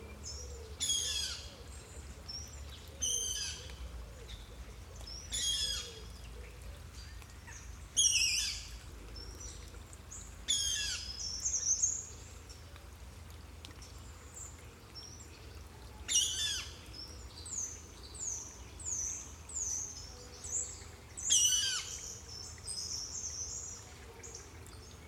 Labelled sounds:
Water Rail (Rallus aquaticus)
- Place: Saint-Savinien, Charente-Maritime, Nouvelle-Aquitaine, France
- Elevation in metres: 10
- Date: 2021-01-17